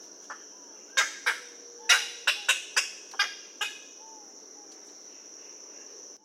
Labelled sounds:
Green Heron (Butorides virescens)
- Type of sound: call
- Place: Ventanilla, Mazunte, Santa María Tonameca, Oaxaca, Mexico
- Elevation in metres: 60
- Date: 2021-02-14 09:00